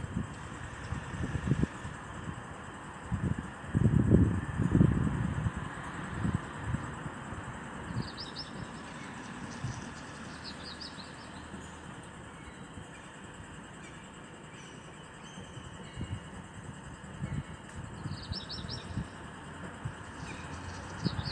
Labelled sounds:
Black Redstart (Phoenicurus ochruros)
- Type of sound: song